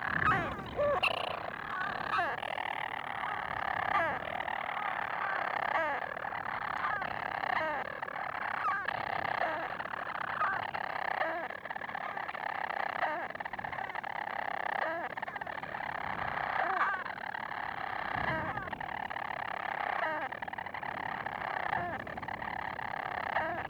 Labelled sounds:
European Storm Petrel (Hydrobates pelagicus)
- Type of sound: song